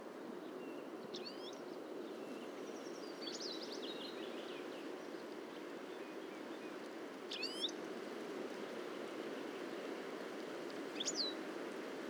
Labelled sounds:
European Goldfinch (Carduelis carduelis)
- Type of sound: call
- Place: Ängsbacka, Umeå Municipality, Västerbottens län, Sweden
- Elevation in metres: 0
- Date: 2018-05-18 10:00